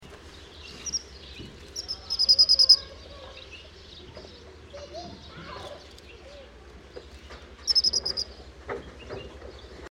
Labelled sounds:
Radde's Accentor (Prunella ocularis)
- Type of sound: alarm call
- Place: Wadi Shees Park, United Arab Emirates
- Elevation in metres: 480
- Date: 2021-12-17 08:00